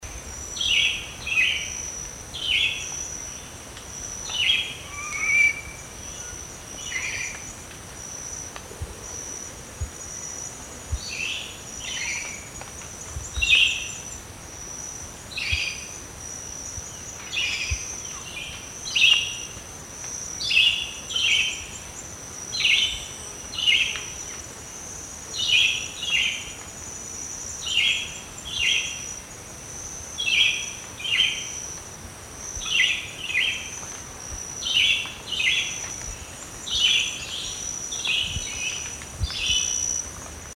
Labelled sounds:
Yellow-bibbed Lory (Lorius chlorocercus)
- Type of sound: call
- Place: Mt Austen, Guadalcanal, Solomon Islands
- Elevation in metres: 360
- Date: 2006-12-10 06:35
- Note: Not seen. Tape ref. B 350-361